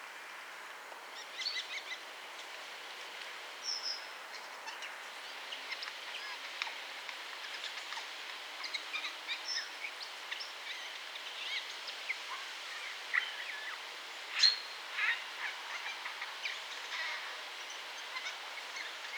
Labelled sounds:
Eurasian Jay (Garrulus glandarius)
- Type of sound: imitations, mimicry, song
- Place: Herblay, Val-d'Oise, Île-de-France, France
- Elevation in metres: 20
- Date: 2019-01-05 09:00
- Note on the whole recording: Many imitations including Kestrel, Greenshank, Linnet, Grey Partridge, Common Chiffchaff, Eurasian Reed Warbler, Grey Heron, Greenfinch, Goldfinch